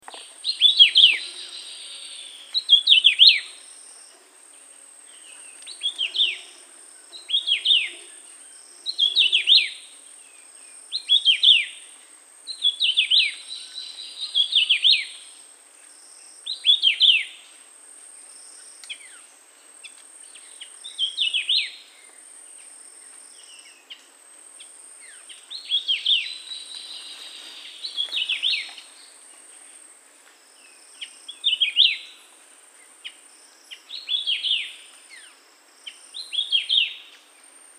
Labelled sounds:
Dusky-capped Greenlet (Pachysylvia hypoxantha)
- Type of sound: song
- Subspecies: albigula
- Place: Cristalino Jungle Lodge, MT, Brazil
- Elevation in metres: 250
- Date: 2009-10-16 06:40